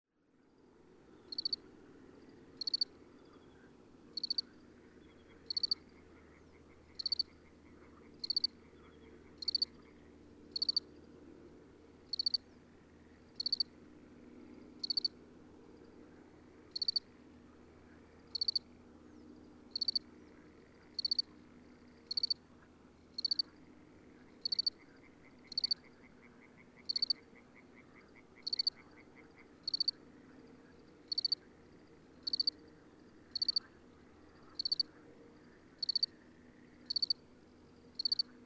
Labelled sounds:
Field Cricket (Gryllus campestris)
- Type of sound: song
- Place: Laskowiec, Podlaskie Voivodeship, Poland
- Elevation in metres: 100
- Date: 2016-06-16 02:00